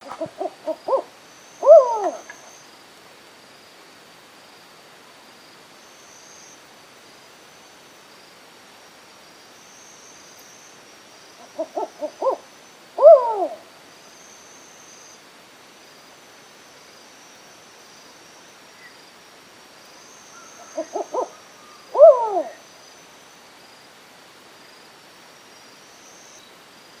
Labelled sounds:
Black-banded Owl (Strix huhula)
- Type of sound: song
- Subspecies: huhula
- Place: Santa Rita do Novo Destino, Goiás, Chácara Jayrson, Brazil
- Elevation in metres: 500
- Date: 2019-06-15 6:07